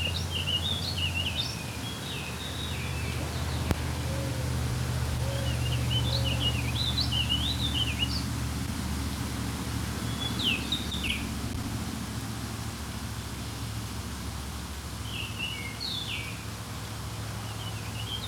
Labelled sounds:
Warbling Vireo (Vireo gilvus)
- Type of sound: song